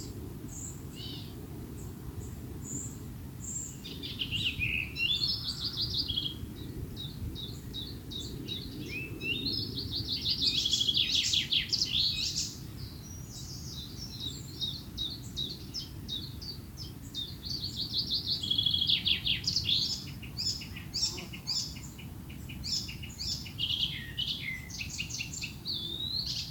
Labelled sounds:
Icterine Warbler (Hippolais icterina)
- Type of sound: song